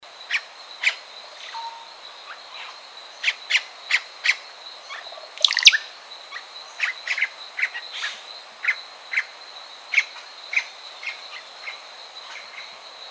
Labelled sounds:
Russet-backed Oropendola (Psarocolius angustifrons)
- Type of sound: call, song
- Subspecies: alfredi
- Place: Avispas, cerca de Villa Tunari, Chapare, Departamento de Cochabamba, Bolivia
- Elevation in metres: 380
- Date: 2000-02-19 09:20